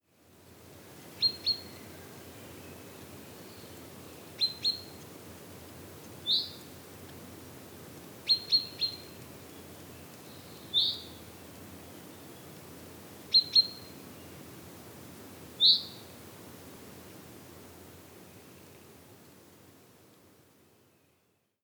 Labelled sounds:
Common Chaffinch (Fringilla coelebs)
- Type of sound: call
- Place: Naturpark Stromberg-Heuchelberg, Baden-Württemberg, Germany
- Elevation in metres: 400
- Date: 2020-04-14 15:52